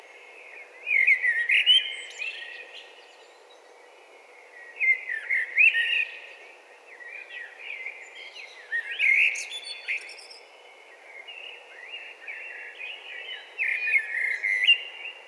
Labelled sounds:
Common Blackbird (Turdus merula)
- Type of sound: song
- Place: Berlin, Berlin, Germany
- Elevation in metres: 40
- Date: 2017-03-14 05:00
- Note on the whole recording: Two singers